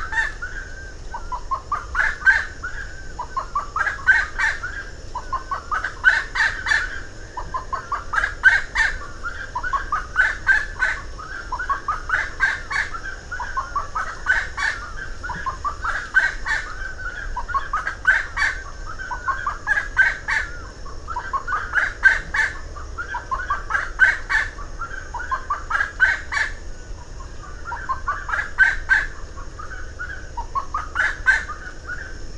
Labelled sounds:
Russet-naped Wood Rail (Aramides albiventris)
- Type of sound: song